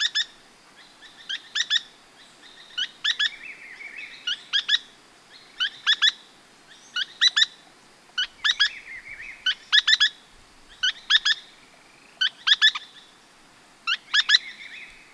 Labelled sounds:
Spix's Spinetail (Synallaxis spixi)
- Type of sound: canto